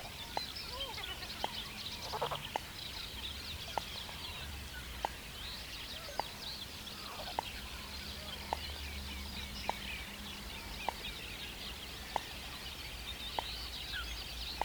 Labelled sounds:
Eurasian Coot (Fulica atra)